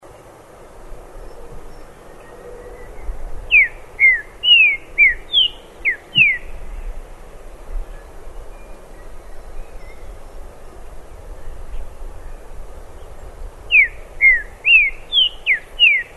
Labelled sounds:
Green-winged Saltator (Saltator similis)
- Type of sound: song
- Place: Itatiaia National Park - Agulhas Negras road, Brazil
- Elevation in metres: 1700
- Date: 1998-12-10 12:42
- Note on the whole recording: IDed at the time as maxillosus, though my notes are inconclusive for reason. Now corrected to be S.similis (thanks to Jeremy Minns, WPV, BP). Observe that the common song is a 4-5 note phrase, inclusive of a string of 3 notes rising in pitch and length. This recording shows 7-note and 10-note phrases (without the 3-note string) of same quality, with a rather undulating character. Sick's description of song of maxillosus appears erroneous (see Placentini's recording here at x-c) and might have been based on a song type as represented in this recording